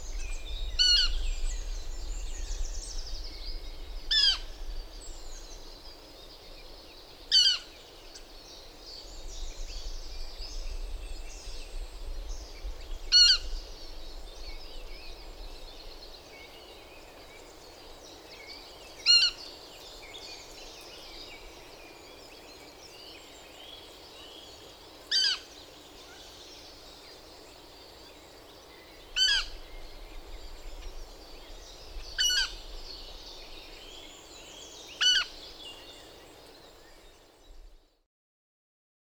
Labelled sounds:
Water Rail (Rallus aquaticus)
- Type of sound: call